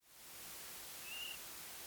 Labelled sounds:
Water Rail (Rallus aquaticus)
- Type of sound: nocturnal flight call
- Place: Amersfoort, Amersfoort, Utrecht, Netherlands
- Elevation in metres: 30
- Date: 2020-04-03 14:52